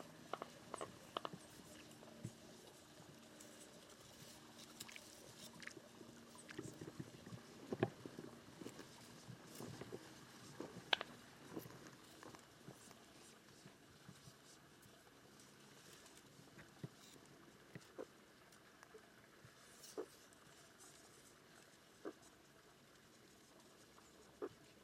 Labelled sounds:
American Coot (Fulica americana)
- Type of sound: call